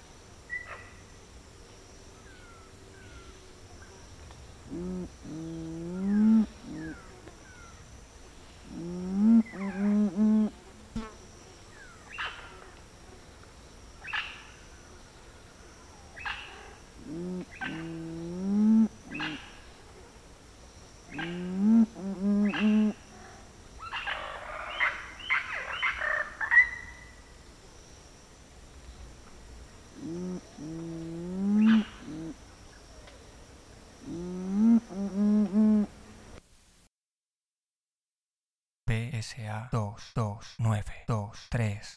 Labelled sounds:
Crestless Curassow (Mitu tomentosum)
- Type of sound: song